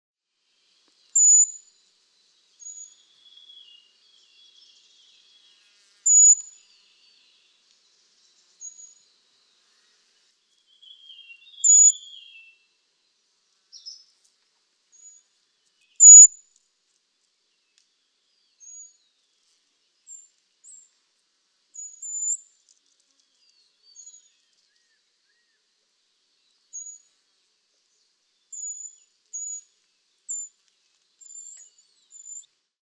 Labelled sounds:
Bar-tailed Treecreeper (Certhia himalayana)
- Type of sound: call
- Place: NW of Pangot, Uttarakhand, India
- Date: 2019-04-12 11:00